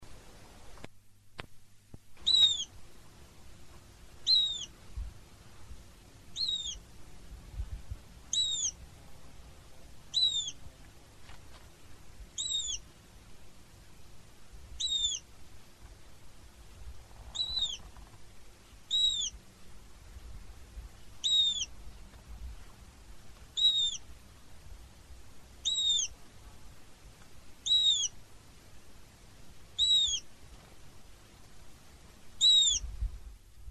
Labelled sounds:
Mouse-colored Thistletail (Asthenes griseomurina)
- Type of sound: call
- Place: Reserva Tapichalaca, Valladolid, Zamora-Chinchipe, Ecuador
- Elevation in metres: 2950
- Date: 2005-12-25 10:00